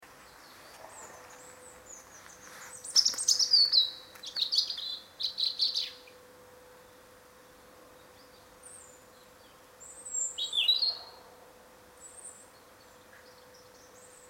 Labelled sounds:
European Robin (Erithacus rubecula)
- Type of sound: song
- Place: Endcliffe Crescent, Sheffield, England, United Kingdom
- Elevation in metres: 160
- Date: 2014-09-18 12:25